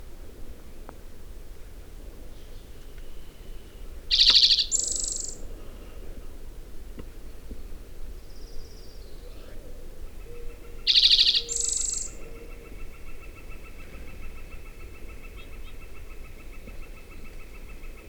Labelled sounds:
Spotted Towhee (Pipilo maculatus)
- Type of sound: song
- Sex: male
- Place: Kinney Creek drainage, Pocatello, Bannock County, Idaho, United States
- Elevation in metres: 1516
- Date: 2018-04-29 07:30
- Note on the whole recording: A Spotted Towhee singing on the edge of the riparian zone atop a low, leafy tree bordering junipers. The bird flies to a separate perch during the recording. The riparian zone in this section consists mostly of low to medium height leafy deciduous trees bordered by heterogeneous upland steppe shrub and juniper forest